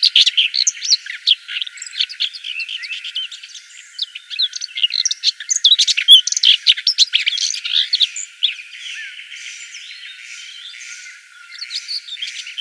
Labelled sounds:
Common Whitethroat (Curruca communis)
- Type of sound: song